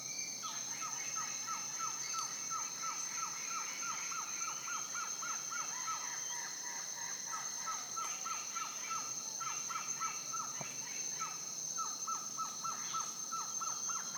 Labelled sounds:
Green-backed Trogon (Trogon viridis)